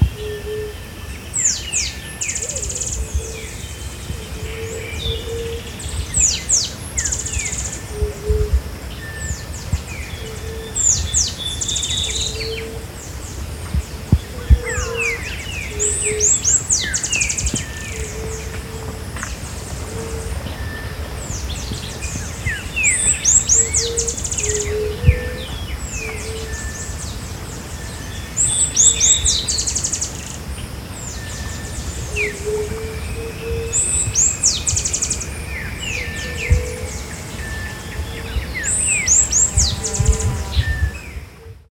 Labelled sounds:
Black-capped Sparrow (Arremon abeillei)
- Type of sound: song